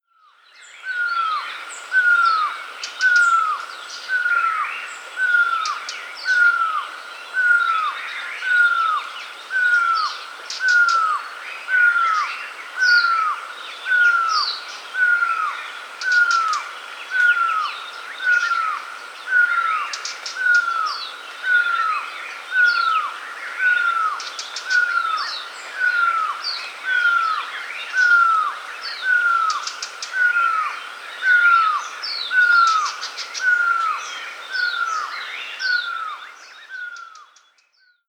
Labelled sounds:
Great Barbet (Psilopogon virens)
- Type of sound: song
- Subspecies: clamator
- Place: KM34.5 Ridge Fork, Doi Inthanon National Park, Thailand
- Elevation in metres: 1600
- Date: 2021-03-25 11:04